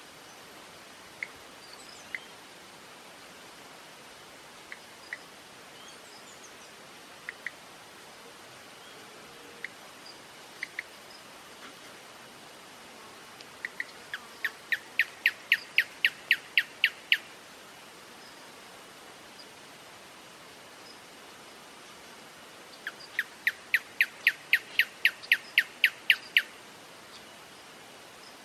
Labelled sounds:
Elegant Crescentchest (Melanopareia elegans)
- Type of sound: song